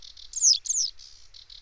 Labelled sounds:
Western Yellow Wagtail (Motacilla flava)
- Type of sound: song
- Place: Saint-Vigor-d'Ymonville, Seine-Maritime, Normandie, France
- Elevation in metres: 0
- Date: 2020-06-03 11:32
- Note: Tascam DR05 - Dodotronic AOM5024L parabole